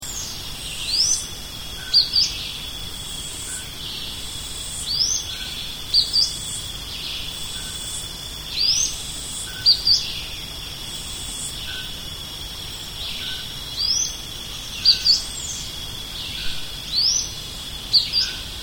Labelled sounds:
Grey-bellied Spinetail (Synallaxis cinerascens)
- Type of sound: song
- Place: Parque Estadual Intervales, SP, Brazil
- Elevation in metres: 830
- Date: 2005-12-10 11:10